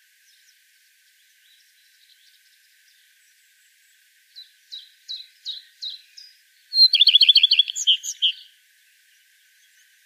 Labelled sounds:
Common Redstart (Phoenicurus phoenicurus)